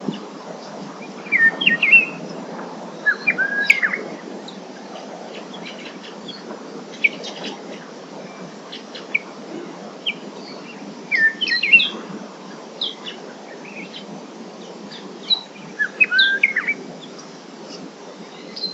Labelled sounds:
Red-winged Starling (Onychognathus morio)
- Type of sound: call
- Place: Shongweni Dam, South Africa
- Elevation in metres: 320
- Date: 2014-04-18 12:00